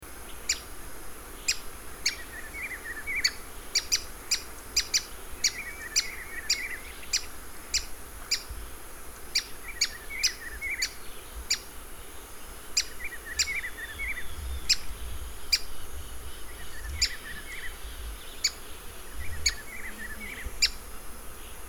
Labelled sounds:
Rufous-collared Sparrow (Zonotrichia capensis)
- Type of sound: song
- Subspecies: subtorquata
- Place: Forestal Belga (Cruce Caballero), San Pedro, Misiones, Argentina
- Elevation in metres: 420
- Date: 2019-10-12 10:00
- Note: BLL519-09 "AVES ARGENTINAS/AOP Inventario Fauna"